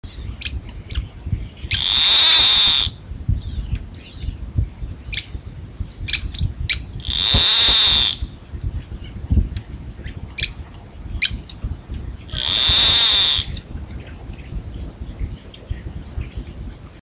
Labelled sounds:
Peruvian Plantcutter (Phytotoma raimondii)
- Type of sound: call
- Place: Bosque de Pómac, north of Chiclayo, Lambayeque, Peru
- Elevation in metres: 70
- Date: 2007-04-13 10:00